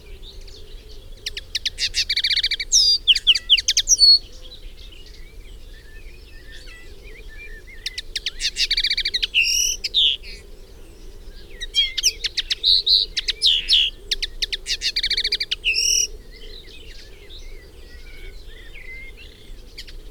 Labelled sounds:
Common Linnet (Linaria cannabina)
- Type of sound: call, song
- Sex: male
- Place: Ryedale District (near Helperthorpe), North Yorkshire, England, United Kingdom
- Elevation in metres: 80
- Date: 2012-06-10 05:00
- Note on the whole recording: Linnet calls and song ... not filtered ... parabolic